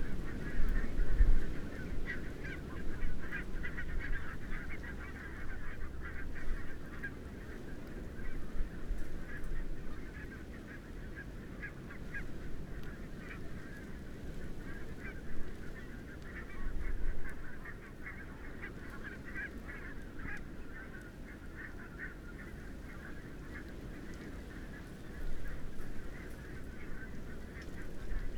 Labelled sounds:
Barnacle Goose (Branta leucopsis)